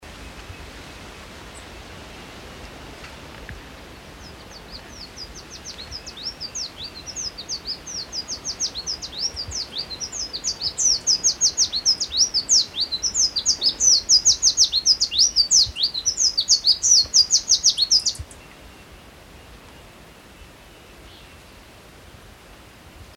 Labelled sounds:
Yellow-crowned Whitestart (Myioborus flavivertex)
- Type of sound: song
- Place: Magdalena: San Lorenzo ridge, Sierra Nevada de Santa Marta, Colombia
- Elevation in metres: 2600
- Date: 2007-02-12 07:34
- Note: Humid forest. Krabbe (2008) cut 5. Tape reference: A 165-168